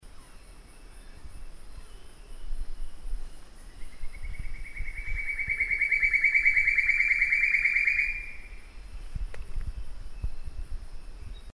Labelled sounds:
Black-billed Sicklebill (Drepanornis albertisi)
- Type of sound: song
- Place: Arfak Mountains, near Mokwan Village, West Papua, Indonesia
- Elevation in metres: 1500
- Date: 2019-07-23 17:00